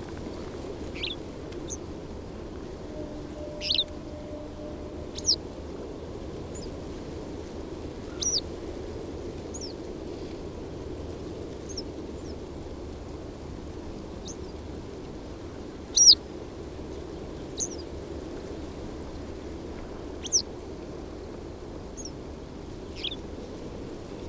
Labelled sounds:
Western Yellow Wagtail (Motacilla flava)